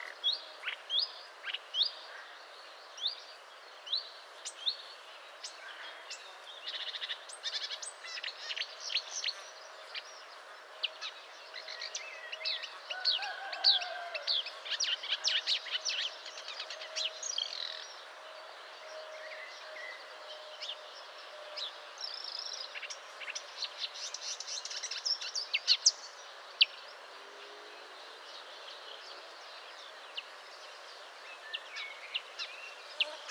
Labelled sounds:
Marsh Warbler (Acrocephalus palustris)
- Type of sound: song